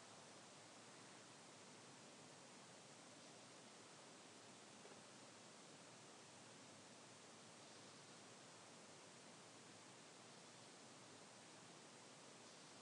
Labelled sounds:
White-backed Woodpecker (Dendrocopos leucotos)
- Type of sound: drumming